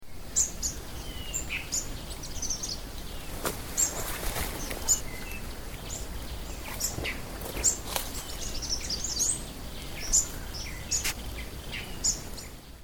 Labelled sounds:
Blue-headed Sunbird (Cyanomitra alinae)
- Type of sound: call
- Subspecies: tanganjicae
- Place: Kibira Forest NP (Teza), Burundi
- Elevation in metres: 2500
- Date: 2011-02-06 11:00
- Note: Calls while feeding, short song. Syn. Nectarinia alinae